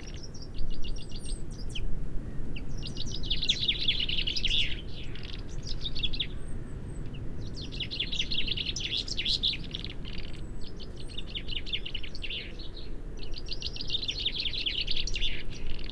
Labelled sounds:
Common Chaffinch (Fringilla coelebs)